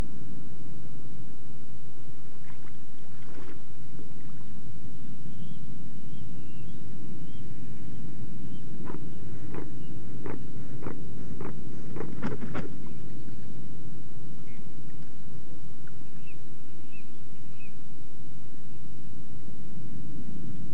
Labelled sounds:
Mute Swan (Cygnus olor)
- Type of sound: grunts, inhalation
- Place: Tacumshane, Wexford, County Wexford, Ireland
- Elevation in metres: 0
- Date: 2022-03-14 23:30